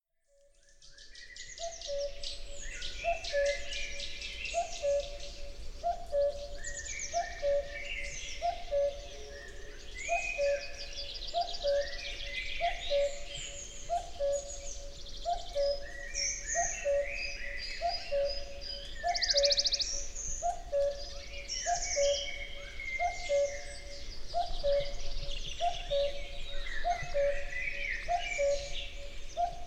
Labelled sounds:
Common Cuckoo (Cuculus canorus)
- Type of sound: song
- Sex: male
- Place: Vallès Oriental (near San Celoni), Barcelona, Cataluña, Spain
- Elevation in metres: 420
- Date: 2020-06-14 10:00